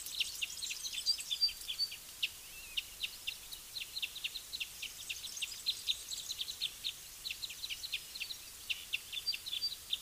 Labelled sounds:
Red Crossbill (Loxia curvirostra)